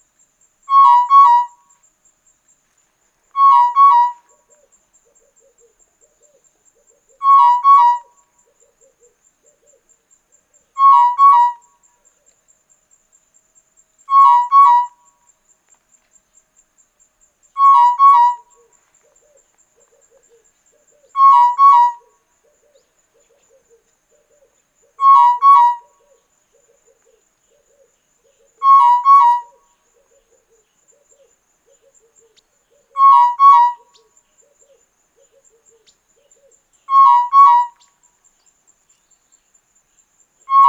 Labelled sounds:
Ethiopian Boubou (Laniarius aethiopicus)
- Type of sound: song